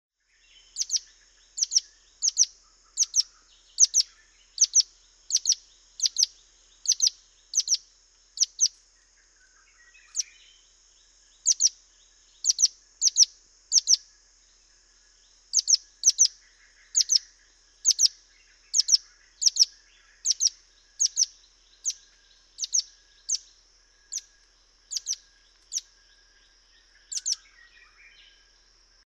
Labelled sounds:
Black-faced Rufous Warbler (Bathmocercus rufus)
- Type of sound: call
- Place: Buhoma, Bwindi Impenetrable Forest, Uganda
- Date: 2022-06-27 10:00